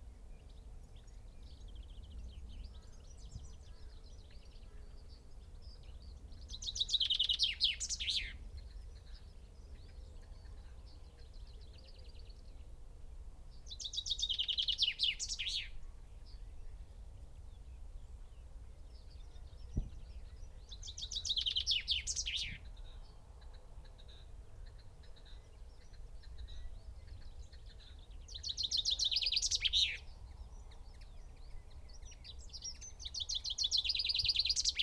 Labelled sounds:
Common Chaffinch (Fringilla coelebs)
- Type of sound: song